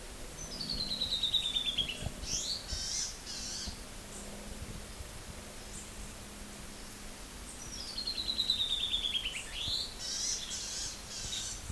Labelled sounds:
Canyon Wren (Catherpes mexicanus)
- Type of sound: song
- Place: Goleta, Santa Barbara County, California, United States
- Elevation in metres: 90
- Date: 2021-04-17 08:49